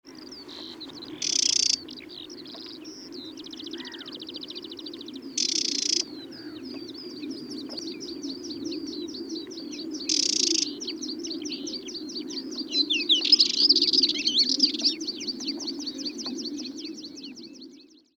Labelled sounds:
Spectacled Warbler (Curruca conspicillata)
- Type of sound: call, song
- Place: Burnham-Overy-Staithe, Norfolk, United Kingdom
- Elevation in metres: 0
- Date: 2014-06-04 07:03